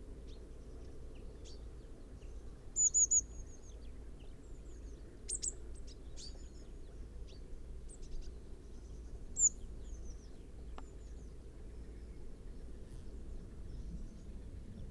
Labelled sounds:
Eurasian Blue Tit (Cyanistes caeruleus)
- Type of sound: call